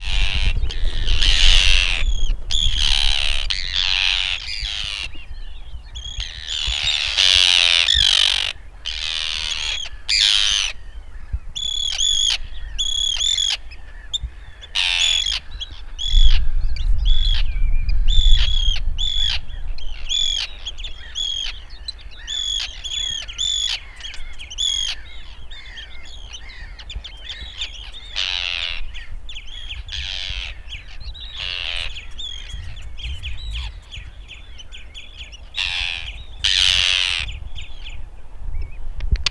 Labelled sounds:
Arctic Tern (Sterna paradisaea)
- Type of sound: alarm call, call
- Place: Lågskär, Lemland, Finland
- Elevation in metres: 10
- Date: 2014-06-22 04:45
- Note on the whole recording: Individual calling near the breeding colony